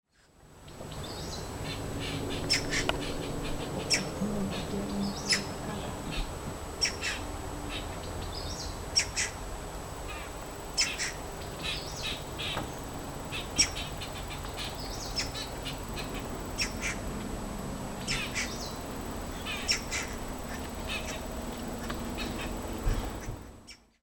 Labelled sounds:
Band-backed Wren (Campylorhynchus zonatus)
- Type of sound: call
- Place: Cabot House, Reserva Biológica Monte Uyuca, Honduras
- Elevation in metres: 1600
- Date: 2014-07-02 09:00